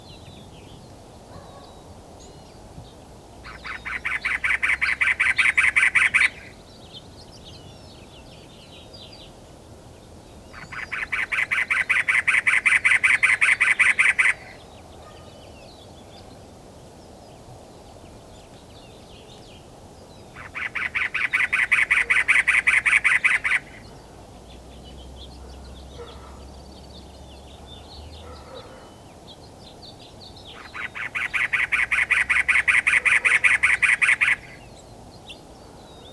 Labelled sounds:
Cactus Wren (Campylorhynchus brunneicapillus)
- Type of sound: call, song
- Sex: male
- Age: adult
- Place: Skyline Belair Estates, Pima County, Arizona, United States
- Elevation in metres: 850
- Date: 2021-02-23 08:30
- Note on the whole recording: Normalized. Presumable male singing from top of staghorn cholla. Joined by female (sexed by apparent size difference) at time 1:00 where his call/songs changed to a quieter version. Canis domesticus regrettable